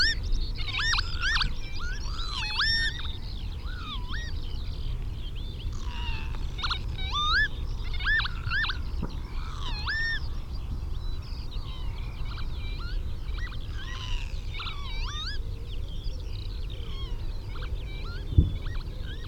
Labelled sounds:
Northern Lapwing (Vanellus vanellus)
- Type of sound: song
- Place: Ryedale District (near West Lutton), North Yorkshire, England, United Kingdom
- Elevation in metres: 100
- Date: 2009-04-14
- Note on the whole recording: Lapwing song ... not filtered ... parabolic ... background noise ... recorded early morning